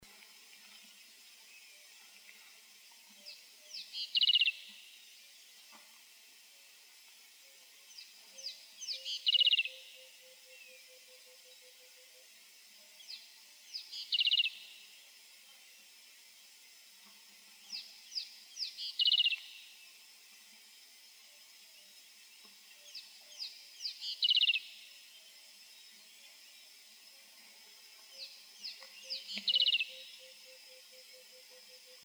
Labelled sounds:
Rattling Cisticola (Cisticola chiniana)
- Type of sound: call
- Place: Lake Manyara National Park, Babati, Arusha, Tanzania
- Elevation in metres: 950
- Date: 2011-11-20 08:53